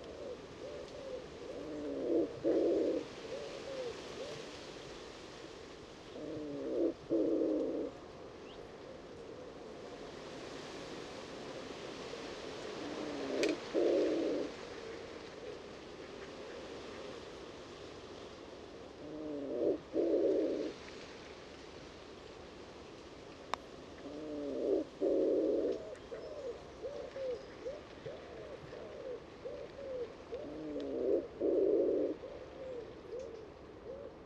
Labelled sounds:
Common Wood Pigeon (Columba palumbus)
- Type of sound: song